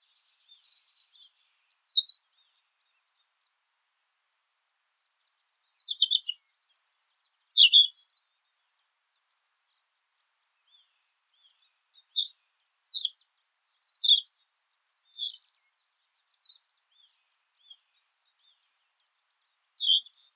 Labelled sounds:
European Robin (Erithacus rubecula)
- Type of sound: song